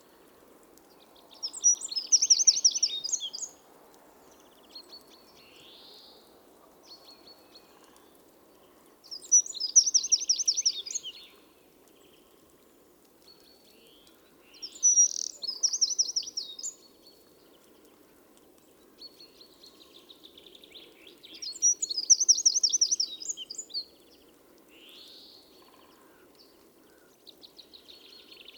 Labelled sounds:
Dunnock (Prunella modularis)
- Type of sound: song